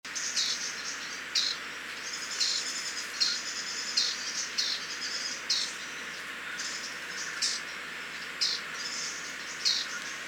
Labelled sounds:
Sunda Bush Warbler (Horornis vulcanius)
- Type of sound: alarm call, call
- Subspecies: oreophilus
- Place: Kinabalu - Waterfall viewpoint, Malaysia
- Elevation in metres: 1900
- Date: 2023-08-11 08:47